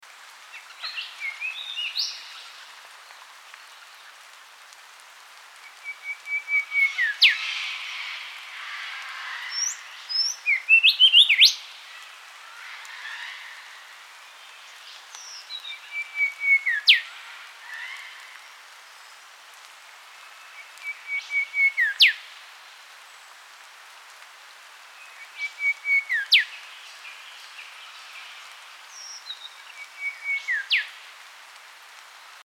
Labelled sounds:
Australian Golden Whistler (Pachycephala pectoralis)
- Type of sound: song
- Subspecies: youngi
- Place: Sherbrooke Forest, Belgrave, Victoria, Australia
- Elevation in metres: 380
- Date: 2015-10-12 08:09